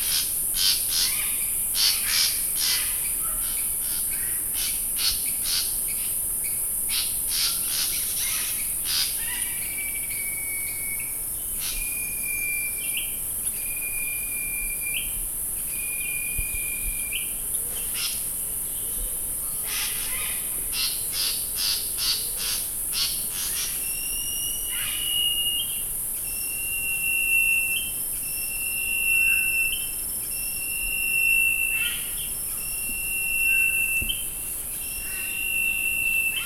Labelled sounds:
Solomons Monarch (Symposiachrus barbatus)